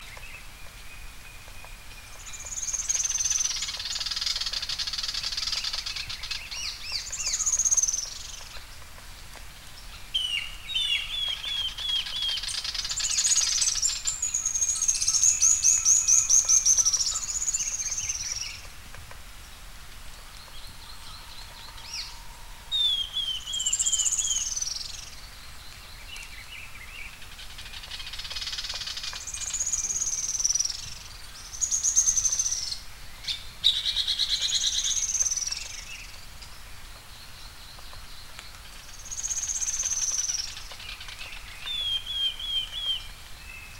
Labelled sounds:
Olive Spinetail (Cranioleuca obsoleta)
- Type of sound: song
- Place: Intervales National Park, Sao Paulo, Brazil
- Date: 2004-08-06 07:00
- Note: ID certainty 100%. (Archiv. tape 331 side B track 26 seq. A)